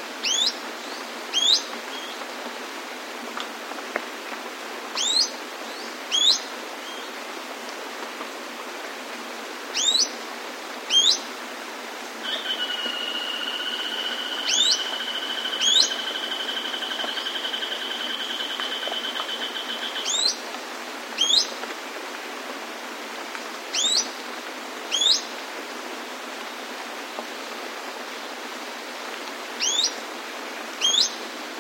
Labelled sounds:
Ochre-cheeked Spinetail (Synallaxis scutata)
- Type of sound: song